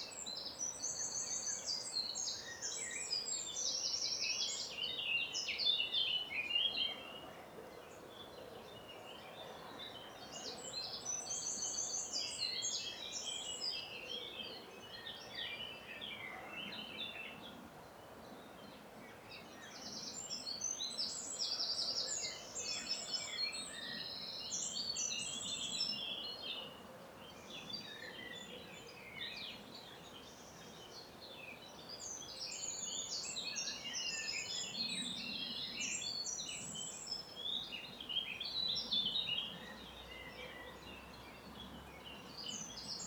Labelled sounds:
Common Wood Pigeon (Columba palumbus)
- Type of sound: song